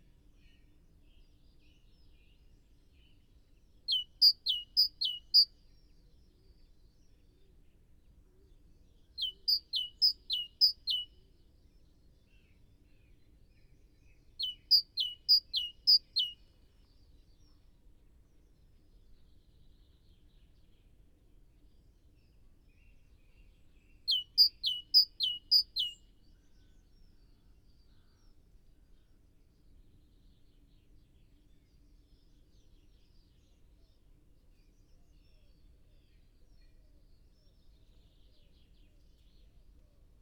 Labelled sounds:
Great Tit (Parus major)
- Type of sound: call